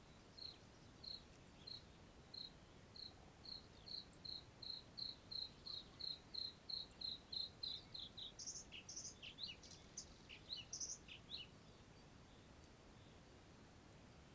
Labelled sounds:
Bluethroat (Luscinia svecica)
- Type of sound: song